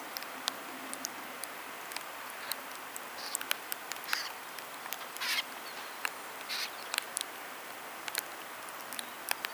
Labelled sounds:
Jack Snipe (Lymnocryptes minimus)
- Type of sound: flight call
- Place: Gif-sur-Yvette, Essonne, Île-de-France, France
- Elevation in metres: 70
- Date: 2020-03-01 19:00
- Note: Flock of Jack Snipes (some of the more diffuse calls) including a few Common Snipes taking off at dusk. Also see other related recordings